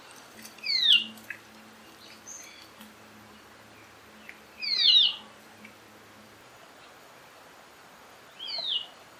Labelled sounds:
Band-tailed Manakin (Pipra fasciicauda)
- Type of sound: call
- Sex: male
- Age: adult
- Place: Parque Estadual Altamiro de Moura Pacheco, Goianápolis, Goiás, Brazil
- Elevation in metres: 800
- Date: 2022-08-19 8:34